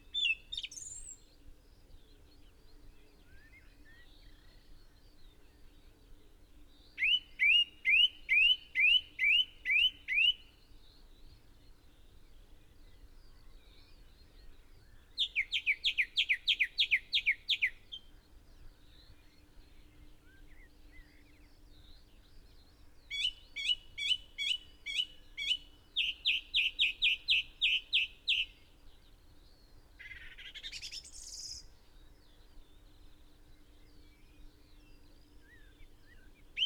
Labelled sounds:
Song Thrush (Turdus philomelos)
- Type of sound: song